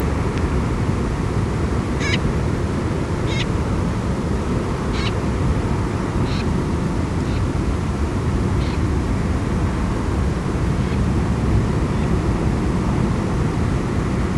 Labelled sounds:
Common Snipe (Gallinago gallinago)
- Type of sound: nocturnal flight call
- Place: Tory Island, County Donegal, County Donegal, Ireland
- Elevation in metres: 10
- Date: 2021-08-11 03:00